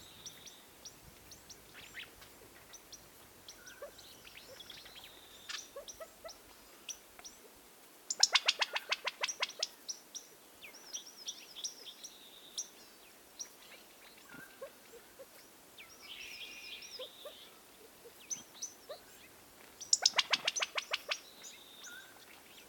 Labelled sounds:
California Quail (Callipepla californica)